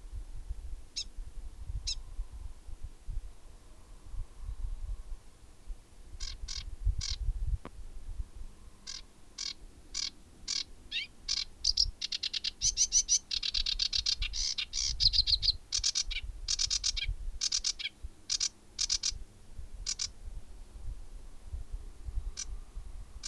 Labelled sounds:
Sedge Warbler (Acrocephalus schoenobaenus)